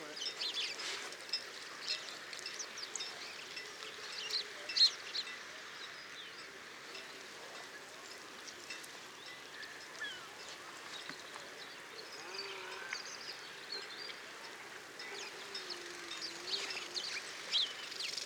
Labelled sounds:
House Sparrow (Passer domesticus)
- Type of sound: flight call
- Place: Lège-Cap-Ferret, Gironde, Nouvelle-Aquitaine, France
- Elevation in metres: 10
- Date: 2019-10-23 09:00